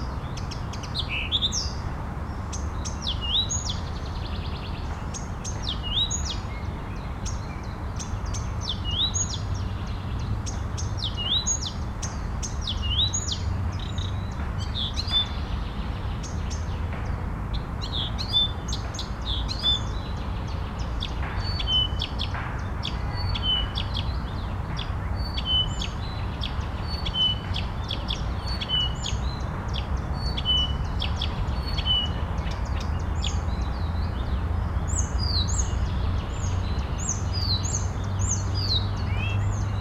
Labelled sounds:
Blyth's Reed Warbler (Acrocephalus dumetorum)
- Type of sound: song